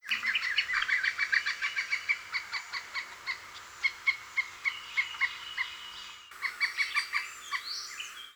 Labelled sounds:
Pileated Woodpecker (Dryocopus pileatus)
- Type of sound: call, song
- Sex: female, male
- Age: adult
- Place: Big Creek, Cumming, Georgia, United States
- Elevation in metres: 320
- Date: 2011-04-20 10:00